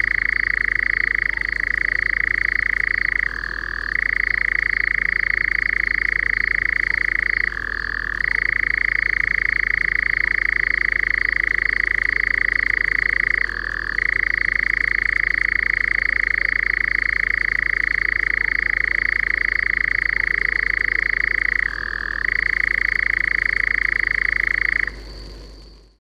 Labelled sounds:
European Nightjar (Caprimulgus europaeus)
- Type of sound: song